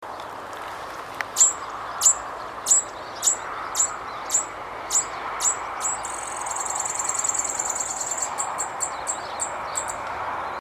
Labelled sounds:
Yellow-crowned Bishop (Euplectes afer)
- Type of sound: song
- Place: Alcochete, Alcochete Municipality, Setúbal, Portugal
- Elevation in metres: 10
- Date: 2014-09-30 11:00